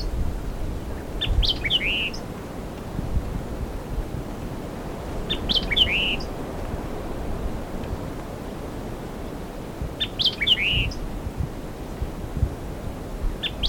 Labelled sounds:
White-eyed Vireo (Vireo griseus)
- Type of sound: song